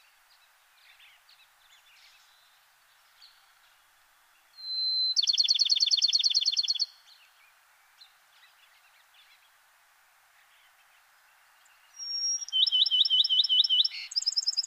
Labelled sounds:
Bachman's Sparrow (Peucaea aestivalis)
- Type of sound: song